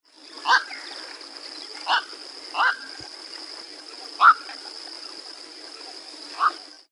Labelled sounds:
Black-crowned Night Heron (Nycticorax nycticorax)
- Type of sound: call
- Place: Saladillo, Buenos Aires, Argentina